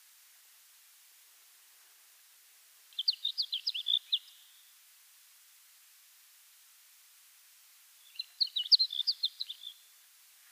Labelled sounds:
Bell's Sparrow (Artemisiospiza belli)